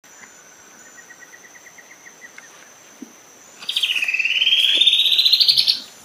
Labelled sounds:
Striped Woodcreeper (Xiphorhynchus obsoletus)
- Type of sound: song
- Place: Fundação Bradesco, Formoso do Araguaia, Tocantins, Brazil
- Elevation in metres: 200
- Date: 2018-10-27 16:41